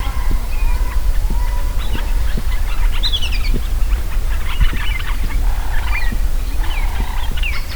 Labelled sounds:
Red-backed Mousebird (Colius castanotus)
- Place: Mangueiras (ANGOLA BIRDING ROUTE), Angola
- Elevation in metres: 480
- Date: 2021-09-05 10:05
- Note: Musical descending series, perhaps the song?